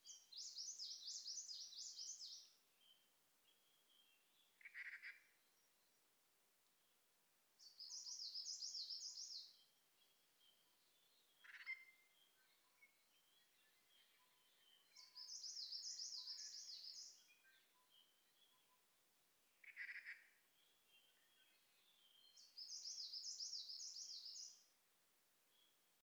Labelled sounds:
Grey Treepie (Dendrocitta formosae)
- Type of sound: call